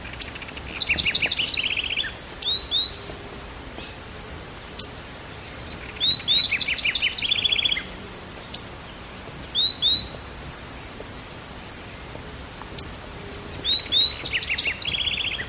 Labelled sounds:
Purple-throated Euphonia (Euphonia chlorotica)
- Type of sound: call